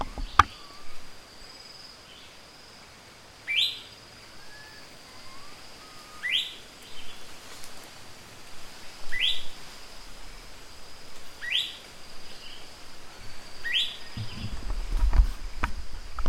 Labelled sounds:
Blue-backed Manakin (Chiroxiphia pareola)
- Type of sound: song
- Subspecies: pareola
- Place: Bacia 103, Belterra, PA, Brazil
- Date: 2010-11-29